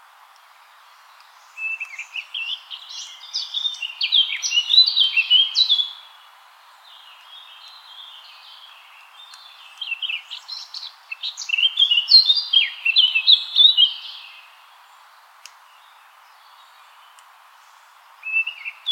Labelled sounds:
Eurasian Blackcap (Sylvia atricapilla)
- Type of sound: song